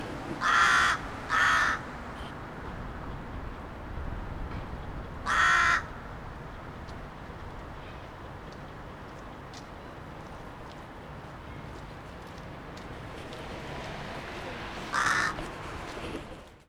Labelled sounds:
Rook (Corvus frugilegus)
- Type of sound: call
- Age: adult
- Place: Wrocław Nadodrze (near Wrocław), Wrocław, Dolnośląskie, Poland
- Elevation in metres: 120
- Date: 2021-01-27 13:04
- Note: Comments: The same individual in XC627500 Behaviour: Bird sitting on a tree ZOOM H1n